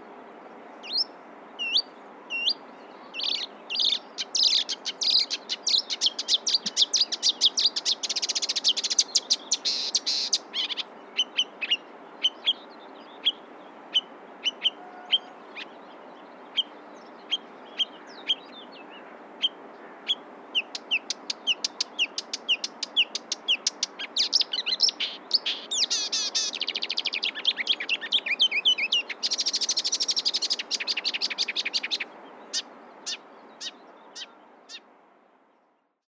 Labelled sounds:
Marsh Warbler (Acrocephalus palustris)
- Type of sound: song